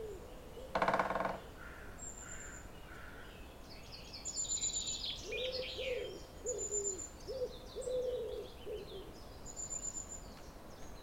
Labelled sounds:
Great Spotted Woodpecker (Dendrocopos major)
- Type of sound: call